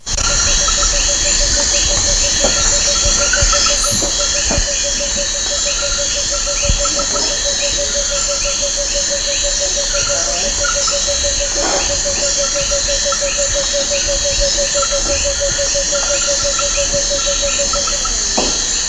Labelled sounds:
Tawny-bellied Screech Owl (Megascops watsonii)
- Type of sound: song
- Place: Sacha Lodge, Rio Napo, Orellana, Ecuador
- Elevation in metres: 250
- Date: 1998-03-03